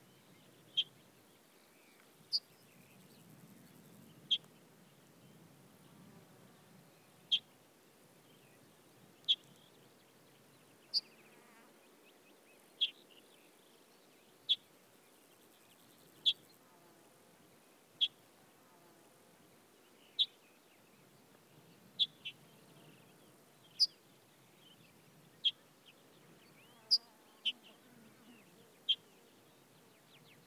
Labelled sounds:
Red-headed Bunting (Emberiza bruniceps)
- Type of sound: call